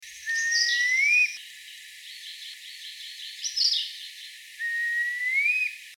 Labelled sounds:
Yucatan Flycatcher (Myiarchus yucatanensis)
- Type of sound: song
- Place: Vigía Chico Road, Quintana Roo, Mexico
- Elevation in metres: 35
- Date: 2006-05-03 10:00
- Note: edited out closer and louder Yellow-throated Euphonia